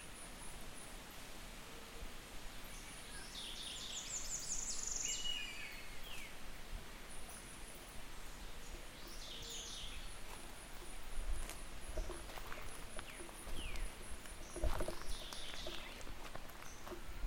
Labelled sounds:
Grey-lined Hawk (Buteo nitidus)
- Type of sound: song